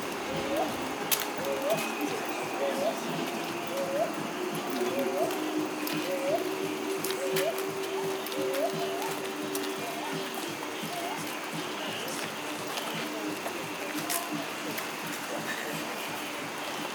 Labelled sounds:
Brown Hawk-Owl (Ninox scutulata)
- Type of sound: song
- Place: Mu Si (near Tambon Mu Si), Amphoe Pak Chong, Chang Wat Nakhon Ratchasima, Thailand
- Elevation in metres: 380
- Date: 2024-02-10 18:55